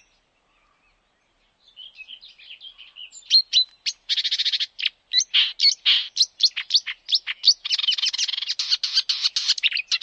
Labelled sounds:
Marsh Warbler (Acrocephalus palustris)